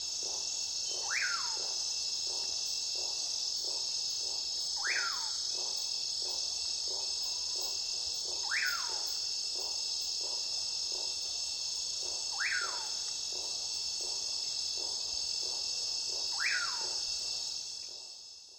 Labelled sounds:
Pauraque (Nyctidromus albicollis)
- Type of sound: song
- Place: Saül, French Guiana
- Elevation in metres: 220
- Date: 2017-08-25 19:30
- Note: Village of Saül, at dusk